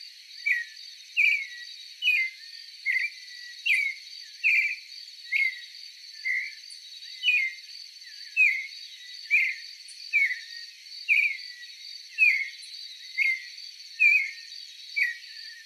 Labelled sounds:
Maranon Thrush (Turdus maranonicus)
- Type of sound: song
- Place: S04°53'21.6'' W079°07'48, 1'' (road between Zumba and El Chorro), Ecuador
- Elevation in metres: 1000
- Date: 2015-01-10 06:30